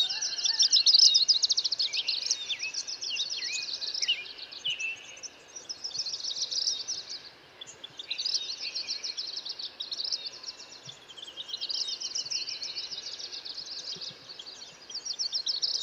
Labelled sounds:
Vermilion Flycatcher (Pyrocephalus obscurus)
- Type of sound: dawn song